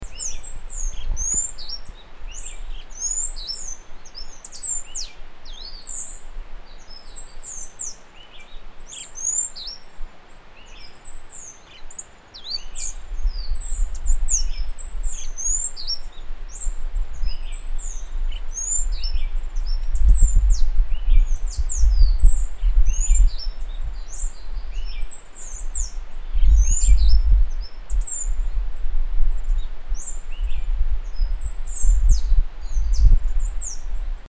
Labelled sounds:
Chestnut-capped Brushfinch (Arremon brunneinucha)
- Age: adult
- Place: PaSos C01, Colombia
- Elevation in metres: 2500
- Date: 2023-01-23 06:30